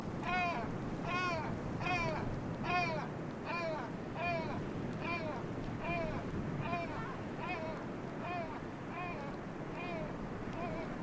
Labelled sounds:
Great Black-backed Gull (Larus marinus)
- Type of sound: alarm call
- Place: Oosterend Terschelling, Terschelling, Friesland, Netherlands
- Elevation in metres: 0
- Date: 2015-05-15 10:00
- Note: One of three birds guiding me on the beach near paal 24, Terschelling. Alarm call in flight of local breeding bird